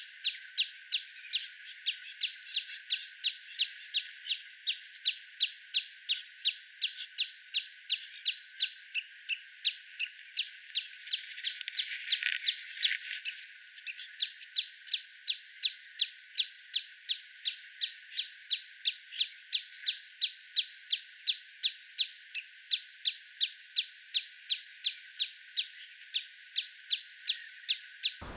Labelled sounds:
Wood Sandpiper (Tringa glareola)
- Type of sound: alarm call